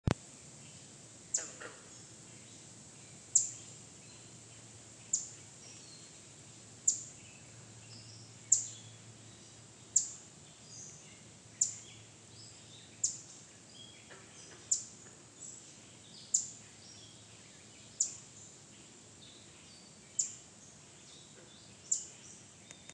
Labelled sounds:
American Redstart (Setophaga ruticilla)
- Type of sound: call
- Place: Millbury, Worcester, Massachusetts, United States
- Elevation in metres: 180
- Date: 2013-06-22 06:30
- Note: Was in deep brush next to another Redstart I saw. Looked as if the hidden one was communicating with the visible one